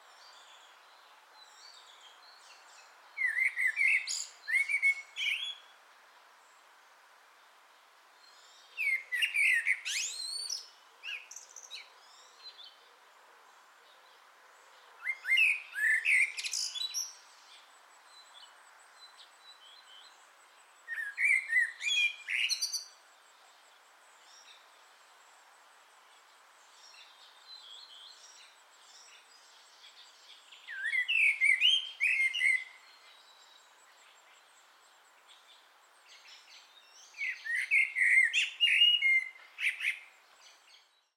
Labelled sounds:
Common Blackbird (Turdus merula)
- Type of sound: song